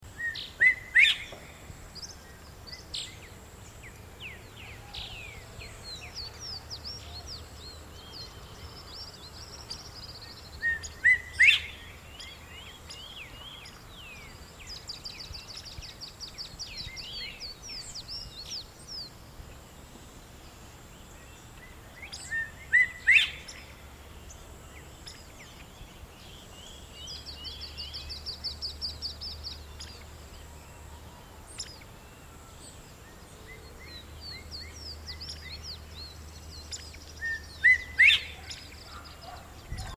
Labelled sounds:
Crested Bobwhite (Colinus cristatus)
- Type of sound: call
- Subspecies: panamensis
- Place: El Chiru, Cocle Province, Panama
- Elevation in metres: 50
- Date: 2010-06-30 9:00